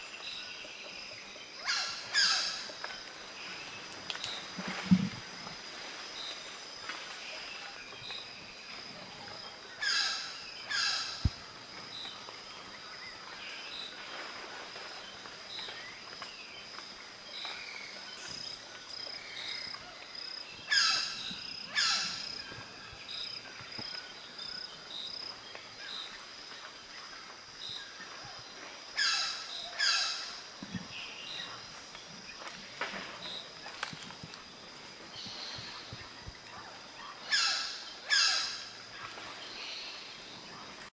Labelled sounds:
Black-necked Red Cotinga (Phoenicircus nigricollis)
- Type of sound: call